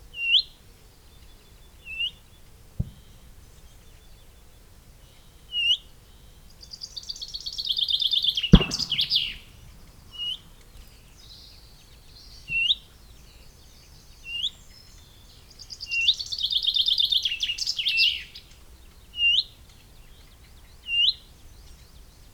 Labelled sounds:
Willow Warbler (Phylloscopus trochilus)
- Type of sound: call